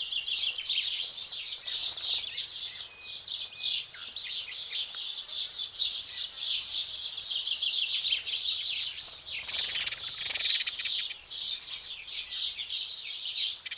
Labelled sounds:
House Sparrow (Passer domesticus)